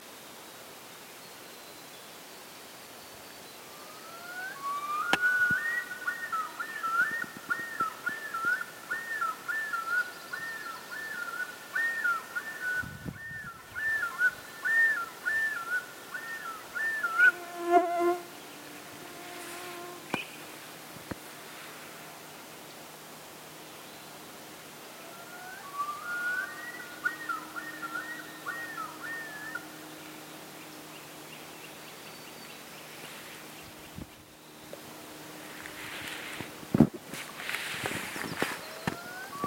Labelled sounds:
Common Loon (Gavia immer)
- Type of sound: song
- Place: Algonquin Highlands, Haliburton County, Ontario, Canada
- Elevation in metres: 380
- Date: 2015-06-27 10:00
- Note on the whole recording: Calling across lake